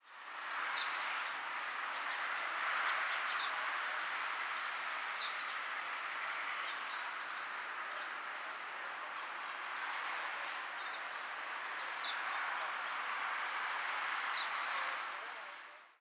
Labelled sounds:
Hume's Leaf Warbler (Phylloscopus humei)
- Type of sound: call
- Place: Minab, Hormozgan Province, Iran
- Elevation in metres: 40
- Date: 2019-12-03 07:00